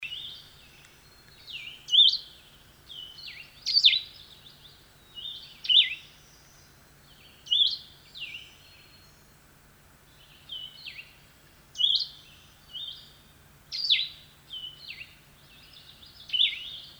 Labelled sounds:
Blue-headed Vireo (Vireo solitarius)
- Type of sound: song
- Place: Searsport, ME, United States
- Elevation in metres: 10
- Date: 2014-07-07 07:30